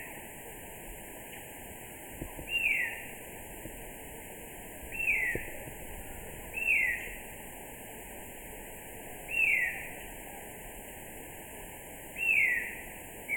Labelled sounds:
White-chested Alethe (Chamaetylas fuelleborni)
- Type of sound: call